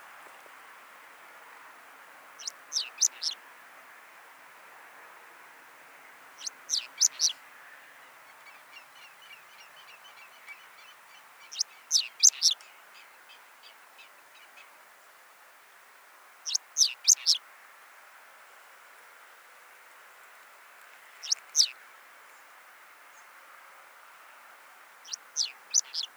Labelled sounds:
Correndera Pipit (Anthus correndera)
- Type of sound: song